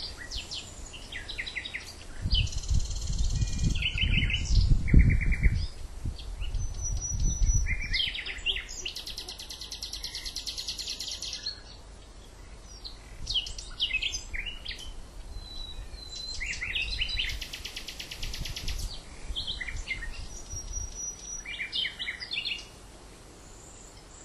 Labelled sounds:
Common Nightingale (Luscinia megarhynchos)
- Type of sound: song